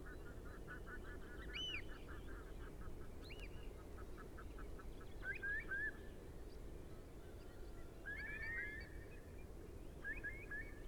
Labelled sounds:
Eurasian Curlew (Numenius arquata)